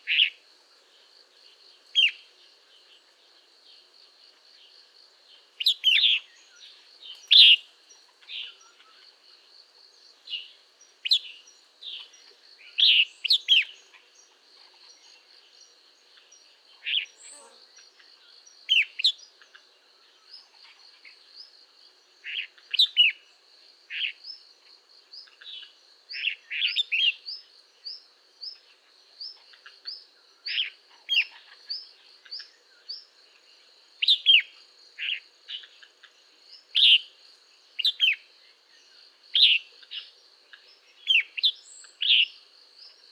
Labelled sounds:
Red-whiskered Bulbul (Pycnonotus jocosus)
- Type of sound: call